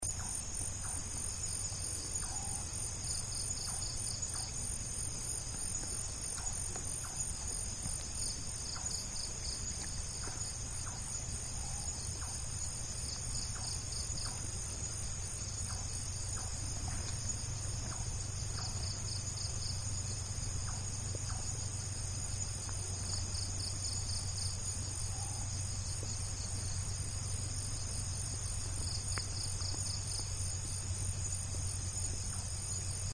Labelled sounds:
Large-tailed Nightjar (Caprimulgus macrurus)
- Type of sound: call
- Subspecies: schlegelii
- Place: Foli, Halmahera, Indonesia
- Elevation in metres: 150
- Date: 2011-08-22 04:50